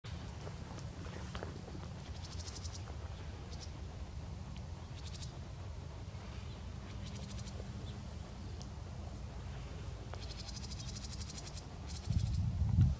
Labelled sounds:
House Wren (Troglodytes aedon)
- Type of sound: alarm call
- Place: Saltillo, Coahuila de Zaragoza, Mexico
- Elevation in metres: 1900
- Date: 2018-02-02 09:30
- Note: Sound extracted from video. Heard on a shrubby riverbed, near a corn productión area. Bird not seen